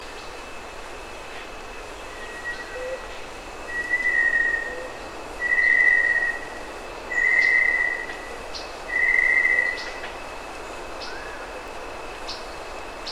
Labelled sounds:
Little Tinamou (Crypturellus soui)
- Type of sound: ID certainty 100%. (Archiv. tape 162 side B track 15 seq. B)
- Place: Campamento Río Lacandon, Chiapas, Mexico
- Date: 2003-04-08 17:00
- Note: ID certainty 100%. (Archiv. tape 162 side B track 15 seq. B)